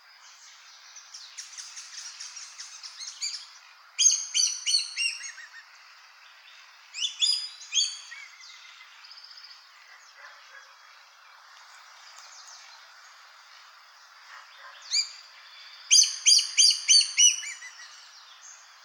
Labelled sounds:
Common Black Hawk (Buteogallus anthracinus)
- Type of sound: song